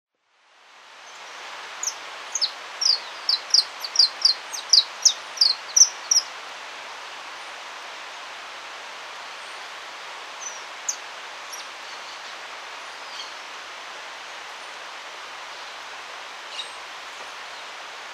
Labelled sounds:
Saffron Finch (Sicalis flaveola)
- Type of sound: song
- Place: El Eden del Combeima, Ibagué, Tolima, Colombia
- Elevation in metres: 1600
- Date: 2022-11-05 14:30